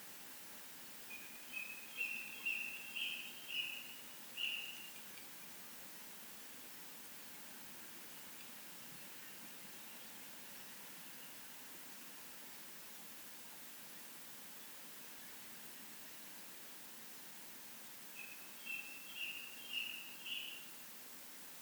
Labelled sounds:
Tawny Owl (Strix aluco)
- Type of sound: call
- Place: Cumbria, UK, United Kingdom
- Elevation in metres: 150
- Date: 2020-01-29 07:00
- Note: Bird recorded in coniferous plantation (mostly tall spruce - not far from woodland edge) with audio logger. Recording amplified, high pass filter and noise reduction